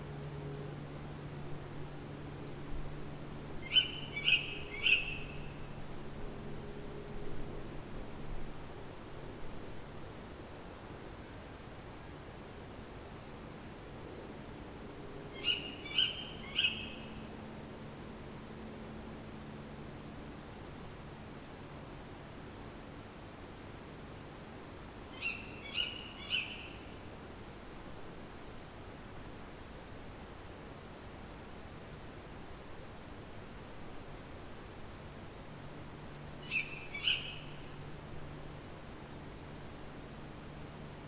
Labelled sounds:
Tawny Owl (Strix aluco)